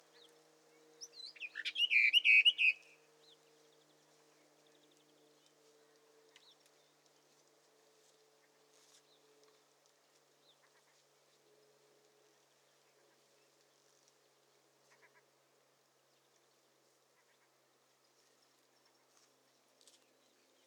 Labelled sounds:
Western Orphean Warbler (Curruca hortensis)
- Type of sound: song
- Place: Leucate, Aude, Languedoc-Roussillon, France
- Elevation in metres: 40
- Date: 2021-05-12 07:00